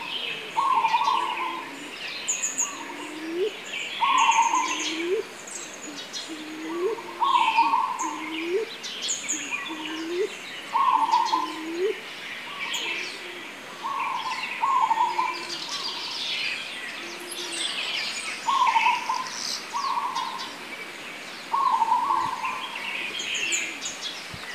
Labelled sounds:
Malagasy Turtle Dove (Nesoenas picturatus)
- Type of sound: song